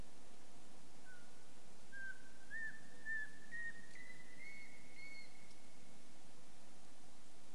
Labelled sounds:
Eurasian Pygmy Owl (Glaucidium passerinum)
- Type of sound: song
- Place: Zuflucht, Freudenstadt (near Baiersbronn), Karlsruhe, Baden-Württemberg, Germany
- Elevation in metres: 900
- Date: 2019-08-16 05:30
- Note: "Tonleiter"